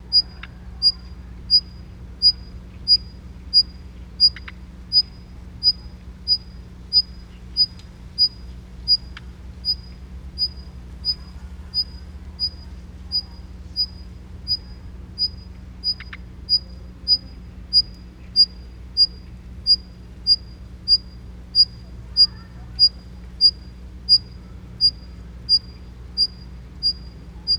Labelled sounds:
Daurian Redstart (Phoenicurus auroreus)
- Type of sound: call
- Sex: male
- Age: adult
- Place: 金門縣林務所金門植物園, Taiwan
- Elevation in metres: 70
- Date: 2020-12-27 14:34
- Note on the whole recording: Normalized Sound Device MixPre 3 Telinga PRO-8 stereo MK2 22" Parabola